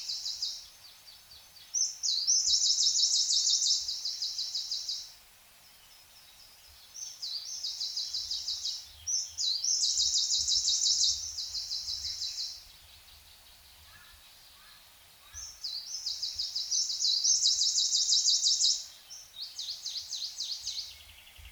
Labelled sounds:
Claudia's Leaf Warbler (Phylloscopus claudiae)
- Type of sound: song